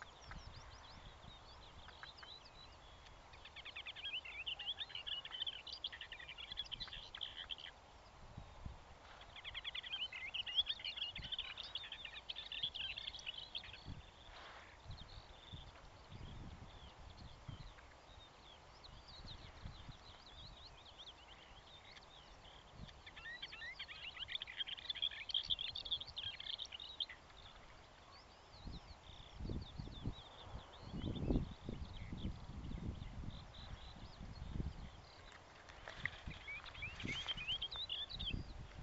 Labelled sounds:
Booted Warbler (Iduna caligata)
- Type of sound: song